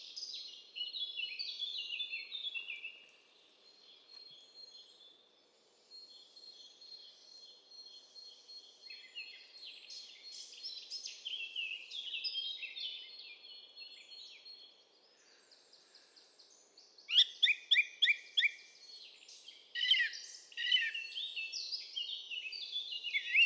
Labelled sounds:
Song Thrush (Turdus philomelos)